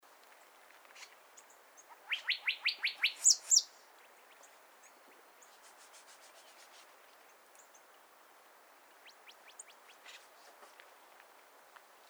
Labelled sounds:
Tit-like Dacnis (Xenodacnis parina)
- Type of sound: song
- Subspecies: petersi
- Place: Huascaran NP, E side Abra Portachuelo, Ancash dept., Peru
- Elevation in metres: 4250
- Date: 2012-06-06 12:45
- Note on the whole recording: Natural song from one or two birds (of several; possibly a female most on mic?) about 2m up in Gynoxys woodland along road in 'paramo' zone